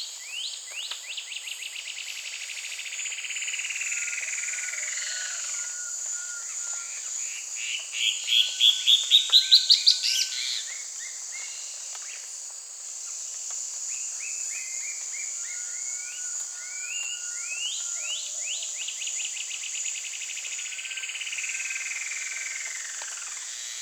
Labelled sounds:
Dusky-throated Antshrike (Thamnomanes ardesiacus)
- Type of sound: song